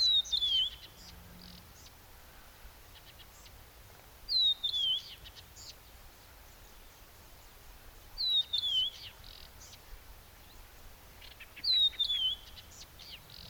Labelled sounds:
Rufous-naped Lark (Mirafra africana)
- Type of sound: song